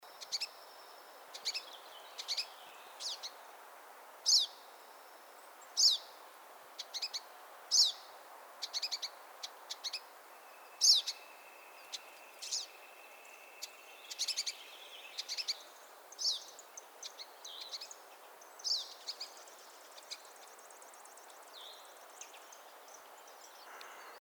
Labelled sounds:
Pine Siskin (Spinus pinus)
- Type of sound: call
- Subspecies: macropterus
- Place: Observatorio area, Sierra San Pedro Martir, Baja California, Mexico
- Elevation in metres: 2500
- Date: 2006-05-10
- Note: 2nd cut of these individuals